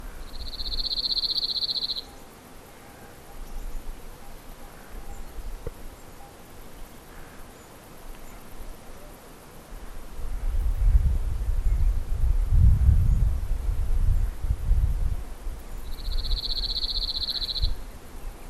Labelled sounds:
Cirl Bunting (Emberiza cirlus)
- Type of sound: song
- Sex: male
- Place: Jelesnicka klisura (near Čukljenik), Nišavski okrug, Serbia
- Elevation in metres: 380
- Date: 2017-06-16 16:00